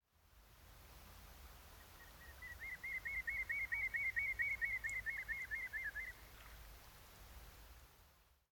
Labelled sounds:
Common Redshank (Tringa totanus)
- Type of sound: song
- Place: Örstig, Nyköping Municipality, Södermanland County, Sweden
- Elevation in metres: 0
- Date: 2022-06-05